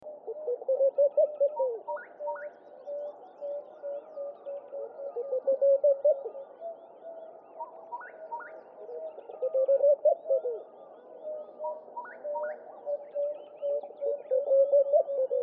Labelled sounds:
Laughing Dove (Spilopelia senegalensis)
- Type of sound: song
- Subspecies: senegalensis
- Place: Mkhuze Game Reserve, Kwazulu-Natal, South Africa
- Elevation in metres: 120
- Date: 2019-11-06 06:19